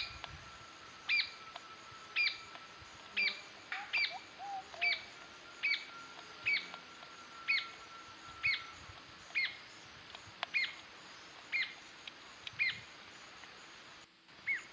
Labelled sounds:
Paradise Jacamar (Galbula dea)